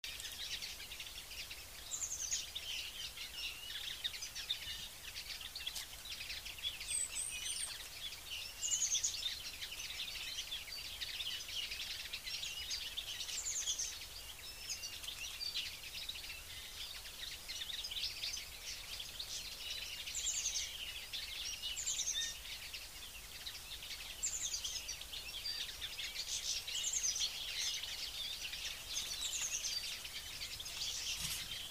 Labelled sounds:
Common Linnet (Linaria cannabina)
- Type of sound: call, flight call, song
- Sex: female, male
- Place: arroyo algarbe, hinojos, huelva, andalucía, Spain
- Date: 2016-01-14
- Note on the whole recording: Parte 2 de 9. Como este arroyo posee árboles en medio de un intrincado zarzal allí los pardillos se sienten seguros para socializar, descansar y acudir por la noche a dormir. Este songscape de pardillo representa la actividad de estas aves allí a lo largo de la tarde, y a pesar de que se escuchan otras muchas especies el pardillo siempre está presente en mayor o menor medida. En general la zona es un cauce de arroyo casi seco, a penas con algunos charcos por la poca precipitación que ha habido este otoño, rodeado de todo un mosaico de ecosistemas. En parte de las orillas persiste lo que sería la vegetación natural, que serían grandes álamos, tarajales y carrizos, pero los agricultores han mondado gran parte de la estructura vegetal del cauce. Más allá se alternan pinares, restos de alcornocales, eriales, algún viñedo y cercados para ganado. El tramo en el que está hecha la grabación conserva un tipido zarzal alternado con carrizales y algunos álamos dentro de esa maraña vegetal. Además concserva algo de corriente y dado que tuvo agua en lo peor del verano estuvo actuando de bebedero